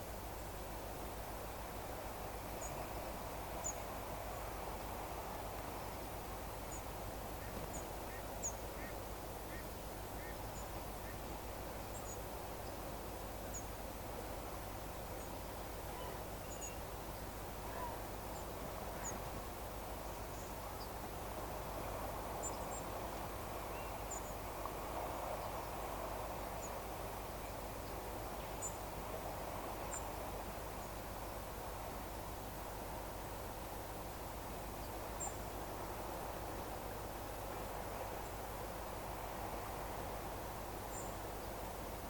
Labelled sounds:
European Robin (Erithacus rubecula)
- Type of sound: nocturnal flight call
- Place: Sääre, Torgu vald, Saaremaa, Estonia
- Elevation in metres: 10
- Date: 2020-09-25 05:00
- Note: small flock migrating